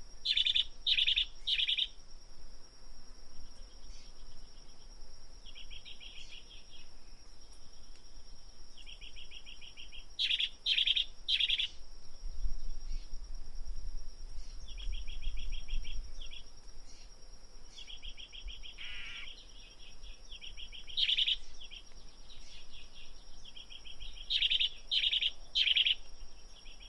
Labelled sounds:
Woodpecker Finch (Camarhynchus pallidus)
- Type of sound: song